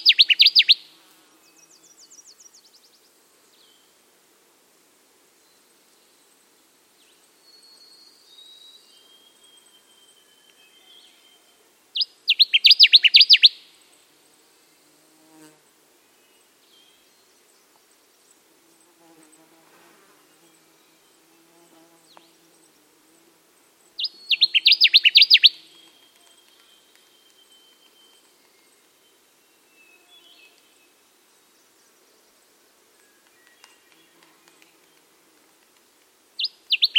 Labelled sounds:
Connecticut Warbler (Oporornis agilis)
- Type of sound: song